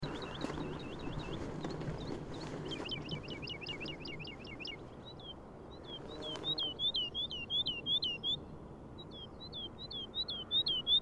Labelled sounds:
Woodlark (Lullula arborea)
- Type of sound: song
- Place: Acres Down, New Forest, Hampshire, England, United Kingdom
- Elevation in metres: 60
- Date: 2019-02-13 10:00